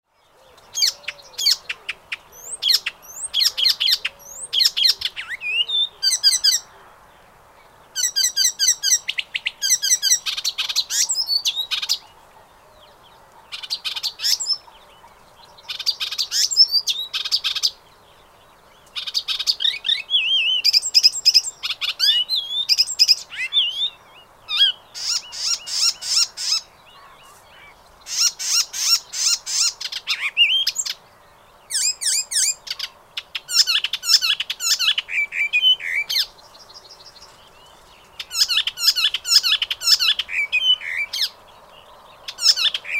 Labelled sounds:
Icterine Warbler (Hippolais icterina)
- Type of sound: song
- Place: NSG Ballauf-Wilhelmswörth Nord, Baden-Württemberg (near Mannheim), Karlsruhe, Baden-Württemberg, Germany
- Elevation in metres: 90
- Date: 2017-06-17 06:33
- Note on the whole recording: Same bird as XC377265. Bird singing exposed on top of a small tree (approximately 4 m high) in bright morning sun. Warm, bright and sunny day with almost no wind. Recording Equipment: Sennheiser ME 67, Sounddevices 702